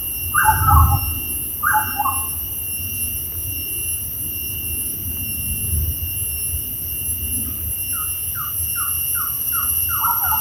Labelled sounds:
Large Scimitar Babbler (Erythrogenys hypoleucos)